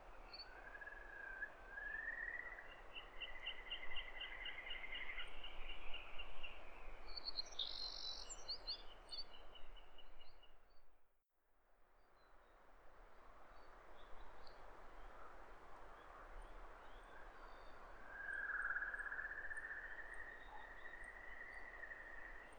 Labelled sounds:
Hudsonian Whimbrel (Numenius hudsonicus)
- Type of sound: call
- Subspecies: hudsonicus
- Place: Yukon, Unorganized, Yukon, Yukon Territory, Canada
- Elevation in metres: 1000
- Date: 2018-07-07 04:45
- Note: Interval between calls shortened